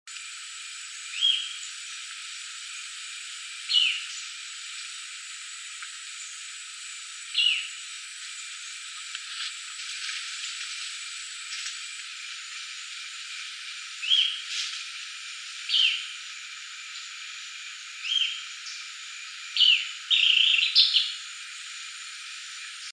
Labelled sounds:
Golden-headed Manakin (Ceratopipra erythrocephala)
- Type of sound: call, song
- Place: Bosque de Tapir - Puerto Santander, Amazonas, Colombia
- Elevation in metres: 260
- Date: 2022-02-18 14:00